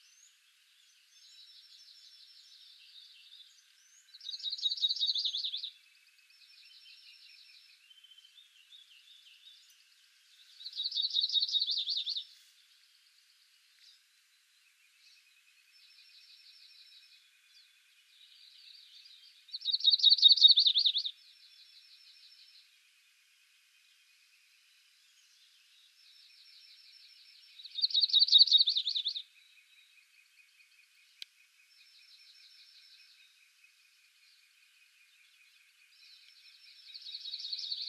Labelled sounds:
Audubon's Warbler (Setophaga auduboni)
- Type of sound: song